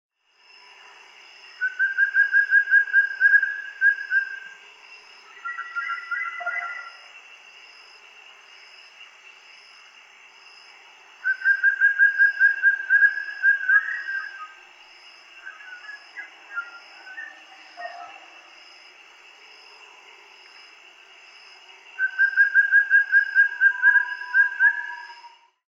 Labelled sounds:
Wing-barred Piprites (Piprites chloris)